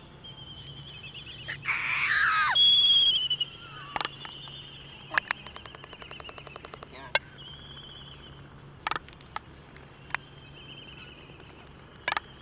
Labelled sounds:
Laysan Albatross (Phoebastria immutabilis)